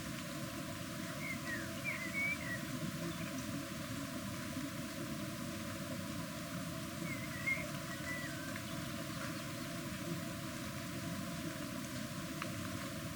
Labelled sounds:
Common Blackbird (Turdus merula)